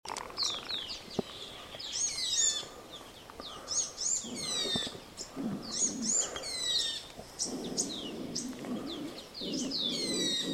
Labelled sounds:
Moheli Bulbul (Hypsipetes moheliensis)
- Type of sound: call
- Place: Miringoni, Comoros
- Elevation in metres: 160
- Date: 2014-12-08 09:30
- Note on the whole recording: Much darker grey below than Grande Comore Bulbul, with a heavier base to the longer bill